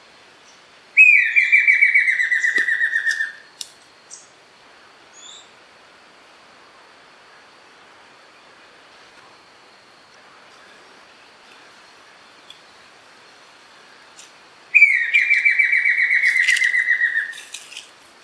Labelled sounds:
Buff-throated Woodcreeper (Xiphorhynchus guttatus)
- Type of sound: call
- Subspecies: guttatoides
- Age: adult
- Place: Parque Estadual Altamiro de Moura Pacheco, Goianápolis, Goiás, Brazil
- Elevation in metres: 800
- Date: 2022-09-07 6:00